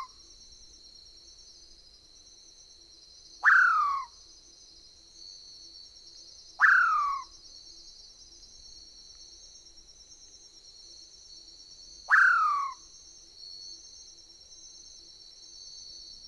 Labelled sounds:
Ocellated Poorwill (Nyctiphrynus ocellatus)
- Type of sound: song